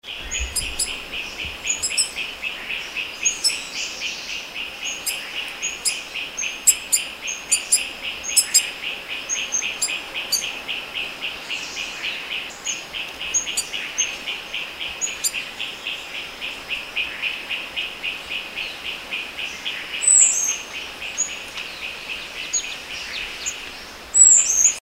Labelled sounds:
Shelley's Oliveback (Nesocharis shelleyi)
- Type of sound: call
- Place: Mount Cameroon, Cameroon
- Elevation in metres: 1300
- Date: 2012-03-27
- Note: three birds moving in the canopy above us